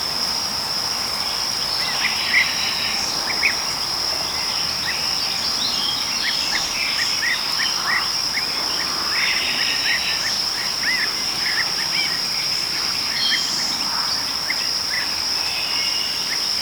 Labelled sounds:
European Bee-eater (Merops apiaster)
- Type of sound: flight call
- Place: Santiago (near Tavira), Tavira, Faro, Portugal
- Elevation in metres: 10
- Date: 2019-05-02 19:28